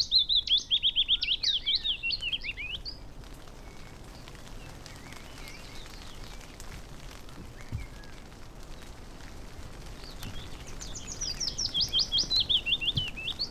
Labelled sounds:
Willow Warbler (Phylloscopus trochilus)
- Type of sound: song